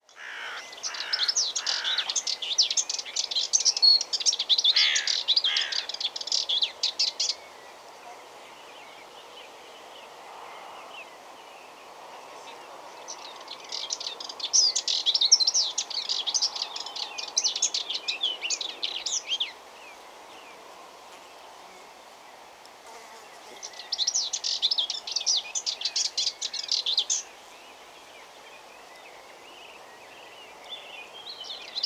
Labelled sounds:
Eastern Subalpine Warbler (Curruca cantillans)
- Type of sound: imitation, song
- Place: Cordes-sur-Ciel, Tarn, Occitanie, France
- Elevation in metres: 280
- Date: 2020-05-26 21:15
- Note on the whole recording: With a short imitation of Sylvia melanocephala's call at the end of the first sentence. High-pass filtered (1250Hz, 6dB)